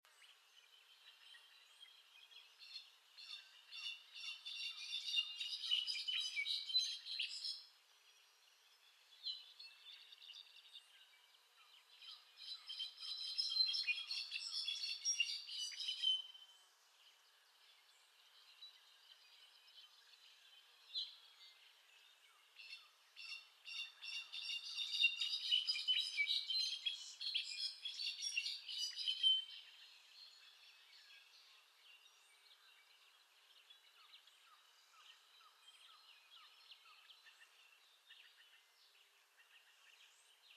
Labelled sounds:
Brown-backed Solitaire (Myadestes occidentalis)
- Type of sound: song
- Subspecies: occidentalis
- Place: Reserva de la Chara Pinta (Tufted Jay Preserve), Sinaloa, Mexico
- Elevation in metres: 2100
- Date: 2019-04-21 08:59
- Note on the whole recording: different from any recorded before; not seen; interval shortened at 2:41 and 6:47; more than one bird present